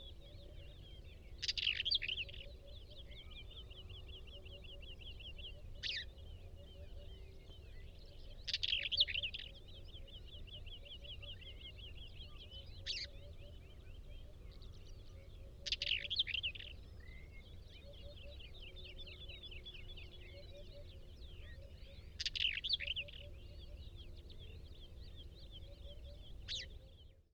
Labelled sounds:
Western Black-eared Wheatear (Oenanthe hispanica)